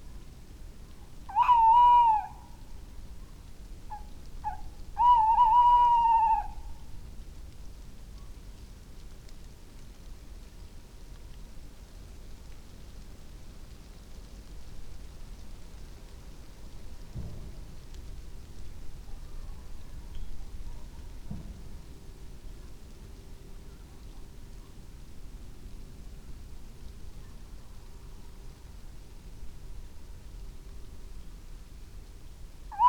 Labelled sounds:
Tawny Owl (Strix aluco)